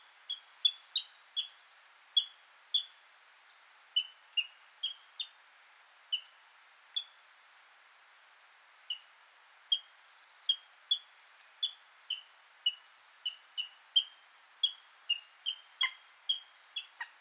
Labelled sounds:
Water Rail (Rallus aquaticus)
- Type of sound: call